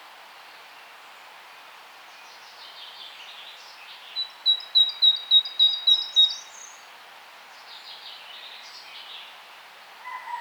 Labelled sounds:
Great Tit (Parus major)